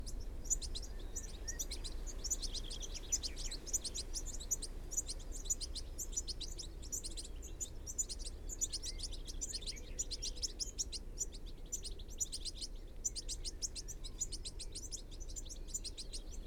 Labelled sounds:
European Goldfinch (Carduelis carduelis)
- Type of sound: call, flight call
- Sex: female, male
- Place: Ryedale District (near West Lutton), North Yorkshire, England, United Kingdom
- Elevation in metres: 100
- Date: 2015-06-01 07:36
- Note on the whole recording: Goldfinch calls ... not filtered ... parabolic ... windy